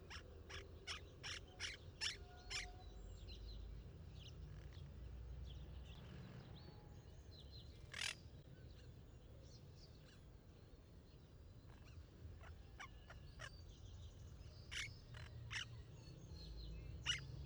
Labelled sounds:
Monk Parakeet (Myiopsitta monachus)
- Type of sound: call